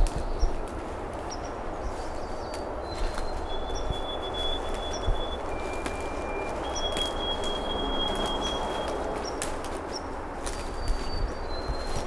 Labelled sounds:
White-throated Sparrow (Zonotrichia albicollis)
- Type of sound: song